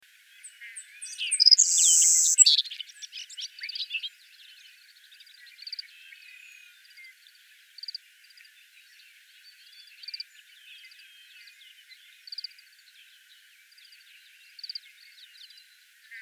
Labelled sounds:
Savannah Sparrow (Passerculus sandwichensis)
- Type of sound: song
- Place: Cattail Pond, Larimer Co., Colorado, United States
- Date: 2007-06-03 07:10